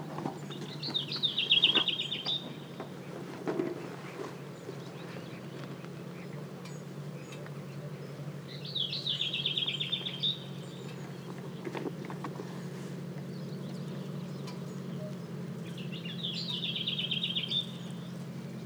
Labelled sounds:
Lesser Whitethroat (Curruca curruca)
- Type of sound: song
- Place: Nizhnii Burgaltai, Dzhidinsky District, Buryatia, Russian Federation
- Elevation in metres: 700
- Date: 2017-06-19 12:00